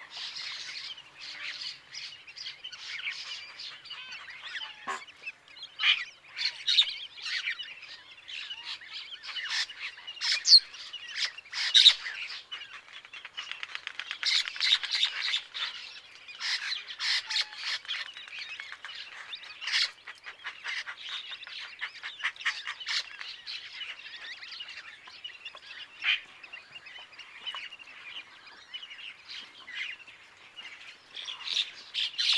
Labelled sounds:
Bank Myna (Acridotheres ginginianus)
- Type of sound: call